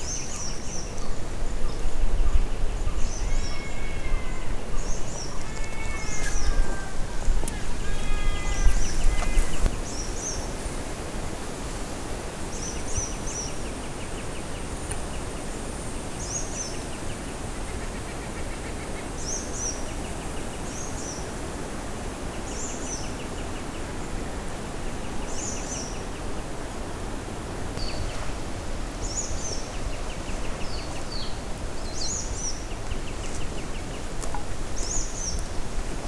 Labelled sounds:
Amani Sunbird (Hedydipna pallidigaster)
- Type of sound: call